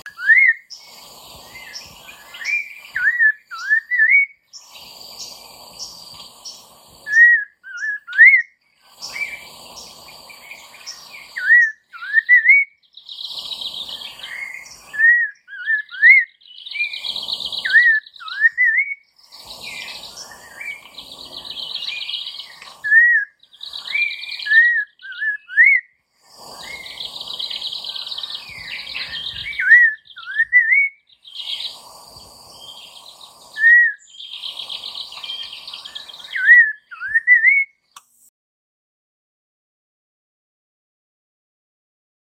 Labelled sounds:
Abbott's Babbler (Malacocincla abbotti)
- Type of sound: song
- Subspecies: olivacea
- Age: adult
- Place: Kuala Selangor Nature Park, Selangor, Malaysia
- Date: 2000-04-30 09:00
- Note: An individual, part of small flock was foraging in the undergrowth at the edge of secondary forest near Kuala Selangor town. It was perched on a low branch, vocalizing before moving off